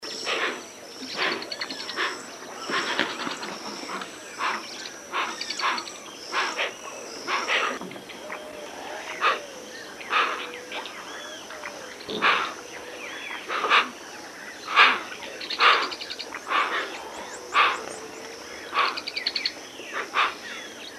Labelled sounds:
Hoatzin (Opisthocomus hoazin)
- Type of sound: call
- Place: Barreira do Campo, Rio Araguaia, Santana do Araguaia, Pará, Brazil
- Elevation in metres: 160
- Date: 2004-04-28 6:51
- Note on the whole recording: DCB 470-13a